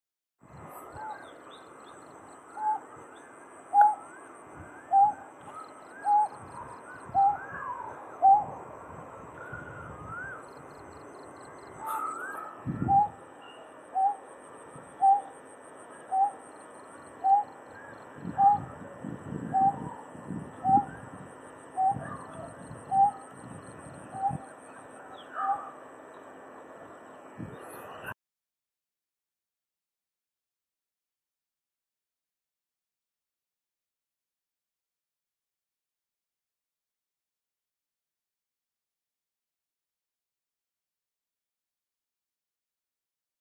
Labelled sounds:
Greater Painted-snipe (Rostratula benghalensis)
- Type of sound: call
- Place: Tambon Lam Pho, Amphoe Bang Bua Thong, Chang Wat Nonthaburi, Thailand
- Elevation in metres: 0
- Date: 2021-01-03 05:30